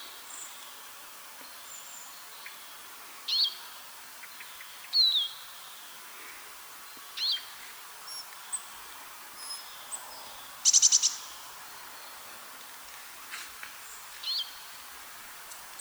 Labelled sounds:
Eurasian Siskin (Spinus spinus)
- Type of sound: aberrant